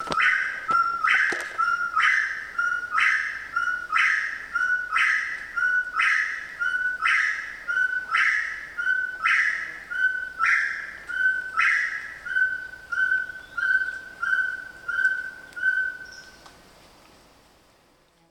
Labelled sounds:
Crimson-headed Partridge (Haematortyx sanguiniceps)
- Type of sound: song
- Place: Mount Kinabalu, Bukit Ular trail, Sabah, Borneo, Malaysia
- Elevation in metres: 1900
- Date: 2010-08-01 08:00
- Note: Part of a bit longer sequence